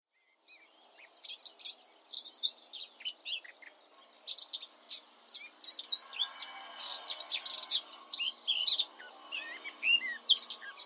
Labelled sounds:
Eurasian Blackcap (Sylvia atricapilla)
- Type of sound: song
- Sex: male
- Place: As Raposeiras, San Cristobo de Lema, Carballo, Galicia, Spain
- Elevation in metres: 20
- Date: 2022-05-16 09:30
- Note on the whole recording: The same bird than XC725156